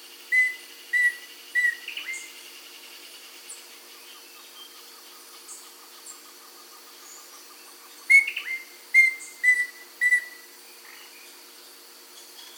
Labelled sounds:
Black-faced Antthrush (Formicarius analis)
- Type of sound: song